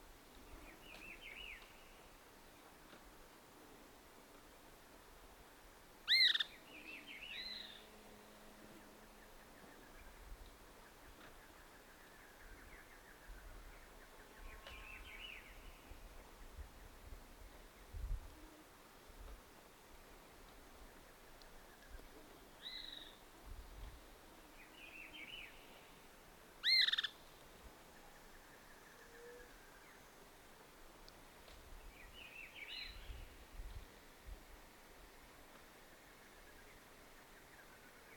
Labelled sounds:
Cliff Flycatcher (Hirundinea ferruginea)
- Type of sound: call